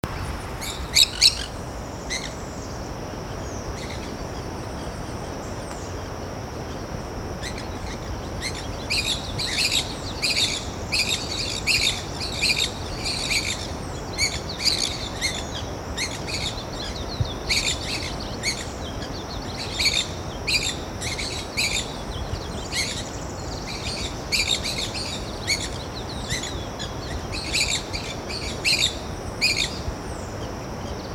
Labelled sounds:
Maroon-tailed Parakeet (Pyrrhura melanura)
- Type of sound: call
- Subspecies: pacifica
- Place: Pichincha: Tatalá parking lot, Ecuador
- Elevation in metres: 820
- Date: 2023-03-18 09:57
- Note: Group, first in flight then perched